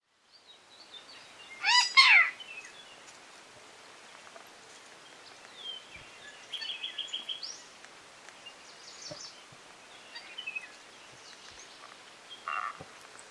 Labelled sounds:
Squirrel Cuckoo (Piaya cayana)
- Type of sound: song
- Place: Estacion biologica de Chamela, Jalisco, Mexico
- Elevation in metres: 60
- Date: 2016-05-07 10:00